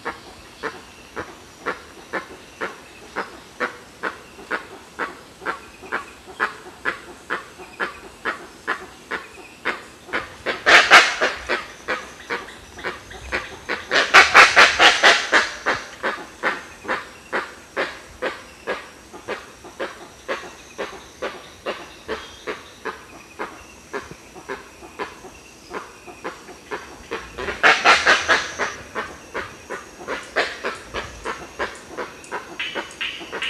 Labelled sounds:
Rusty-margined Guan (Penelope superciliaris)